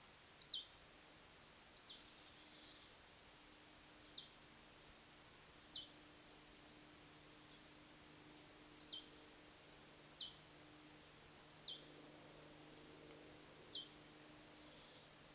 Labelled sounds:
Common Chiffchaff (Phylloscopus collybita)